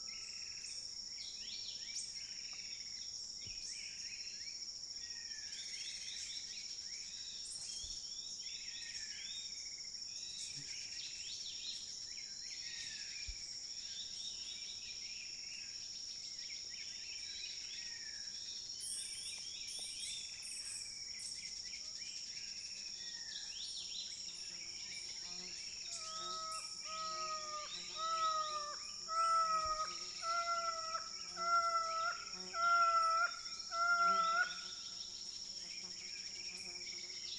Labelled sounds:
Slaty-backed Forest Falcon (Micrastur mirandollei)
- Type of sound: call